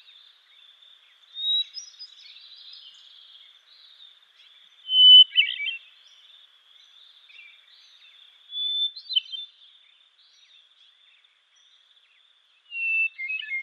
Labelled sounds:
Hermit Thrush (Catharus guttatus)